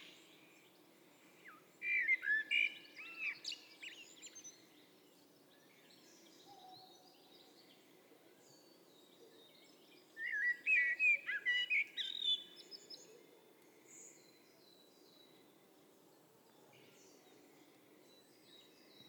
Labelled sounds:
Common Blackbird (Turdus merula)
- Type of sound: song